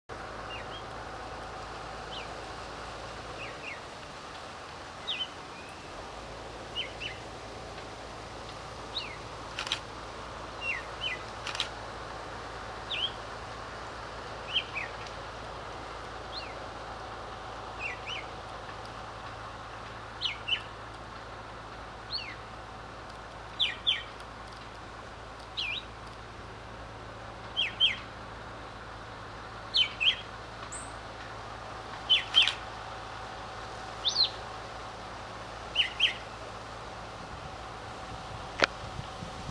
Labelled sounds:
Yucatan Vireo (Vireo magister)
- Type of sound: song
- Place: Caye Caulker, Belize
- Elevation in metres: 10
- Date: 2017-01-14 10:30